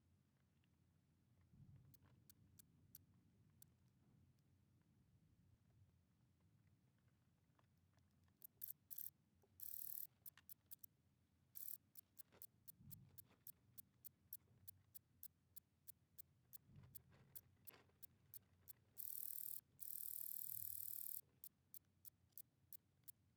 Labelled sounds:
Caribbean meadow katydid (Conocephalus cinereus)
- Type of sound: calling song